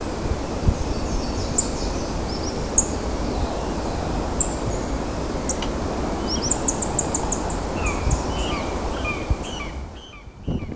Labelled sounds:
Speckled Tanager (Ixothraupis guttata)
- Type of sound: call
- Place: Bosque del Tolomuco, Pérez Zeledón, San José Province, Costa Rica
- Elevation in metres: 1800
- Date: 2019-08-19 09:00